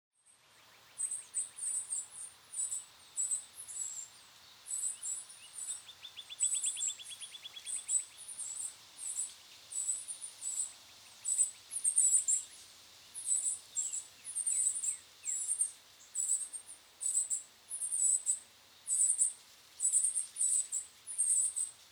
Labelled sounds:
Northern Cardinal (Cardinalis cardinalis)
- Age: juvenile
- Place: Lori Wilson Park, Cocoa Beach, Brevard County, Florida, United States
- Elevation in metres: 0
- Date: 2014-04-23 10:01
- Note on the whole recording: small nestlings, singing adults in background